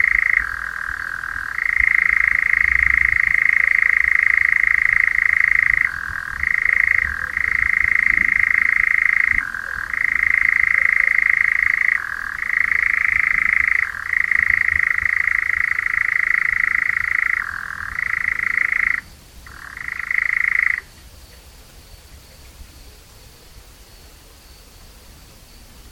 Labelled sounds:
European Nightjar (Caprimulgus europaeus)